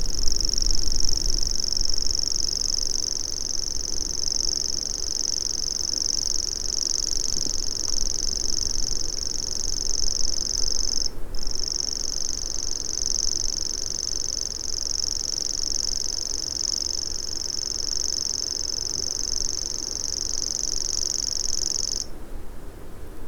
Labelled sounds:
Common Grasshopper Warbler (Locustella naevia)
- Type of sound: song